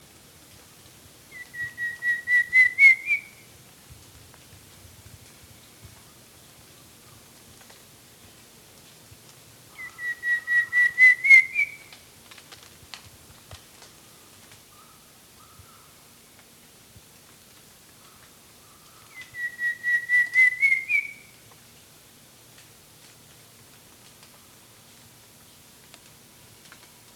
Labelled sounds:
Speckle-breasted Antpitta (Cryptopezus nattereri)
- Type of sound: song
- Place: Serra da Graciosa, Paraná, Brazil
- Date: 2004-08-08 07:00
- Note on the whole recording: ID certainty 100%. (Archiv. tape 333 side A track 3 seq. C)